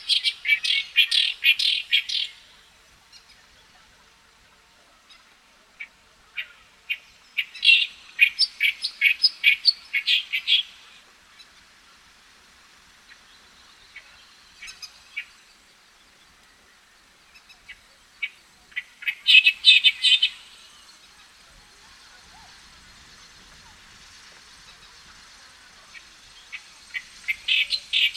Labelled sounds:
Clamorous Reed Warbler (Acrocephalus stentoreus)